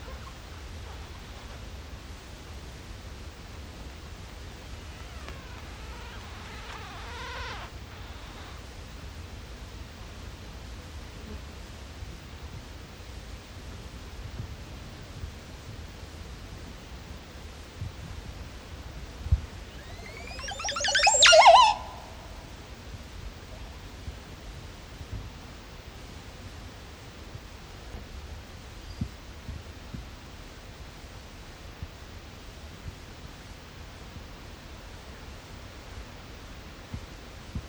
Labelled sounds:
Montezuma Oropendola (Psarocolius montezuma)
- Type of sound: song